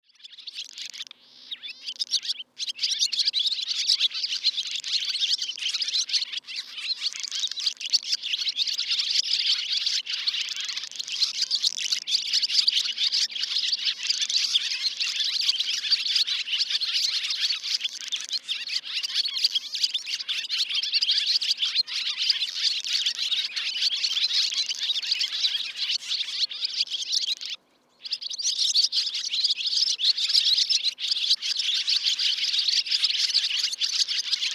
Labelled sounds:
Barn Swallow (Hirundo rustica)
- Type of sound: call
- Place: Karlshaga, Tibro, Västergötland, Sweden
- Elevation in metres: 120
- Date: 2016-08-28 08:42
- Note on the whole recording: Call from a resting flock on migration